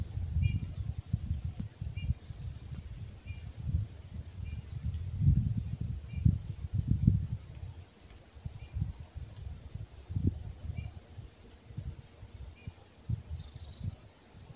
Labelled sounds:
Eurasian Bullfinch (Pyrrhula pyrrhula)
- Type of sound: call
- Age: adult
- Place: Josipovac, Osijek Oblast, Osijek-Baranja County, Croatia
- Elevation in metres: 80
- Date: 2022-01-24 11:00
- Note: at least three birds foraging on a small tree (Fraxinus sp.) wintering birds